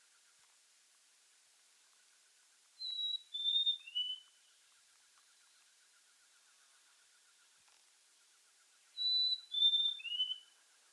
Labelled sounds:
Mountain Chickadee (Poecile gambeli)
- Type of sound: song